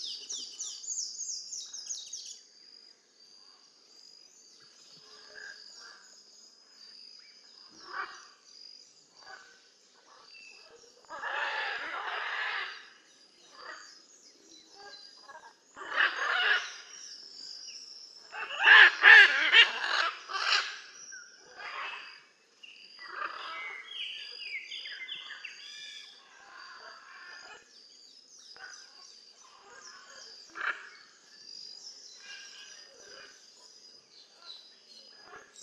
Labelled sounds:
Blue-and-yellow Macaw (Ara ararauna)
- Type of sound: call